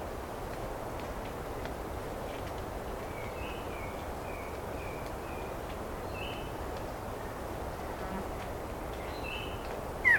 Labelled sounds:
Uniform Antshrike (Thamnophilus unicolor)